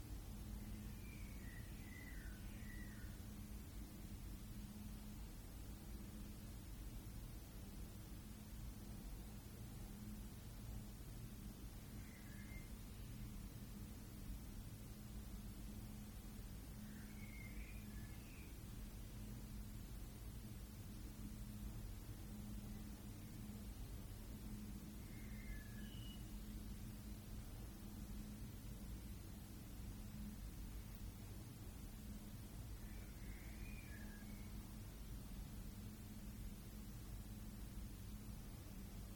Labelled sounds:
Common Blackbird (Turdus merula)
- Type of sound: song
- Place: Region Hannover (near Uetze), Niedersachsen, Germany
- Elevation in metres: 60
- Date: 2021-06-01 04:30
- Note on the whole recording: Tascam DR-05X – recording not modified. Habitat: House gardens. Start of morning chorus, in early June mainly by turdus merula, blackbird. As the well known song said - "morning has broken, blackbird has spoken"